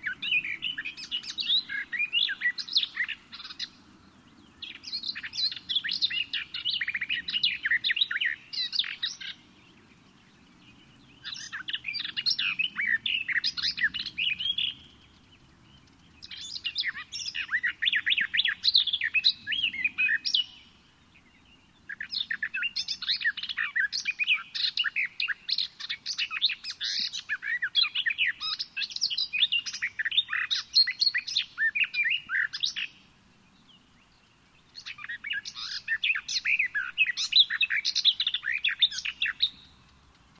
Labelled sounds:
Garden Warbler (Sylvia borin)
- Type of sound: song